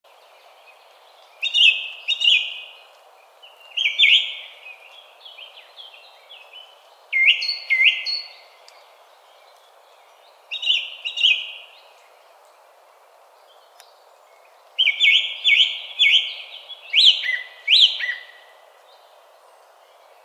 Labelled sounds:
Song Thrush (Turdus philomelos)
- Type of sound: song
- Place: h Germany Augsburg, Siebentischwald, (Kidsk)
- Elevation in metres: 490
- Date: 2012-05-04 07:00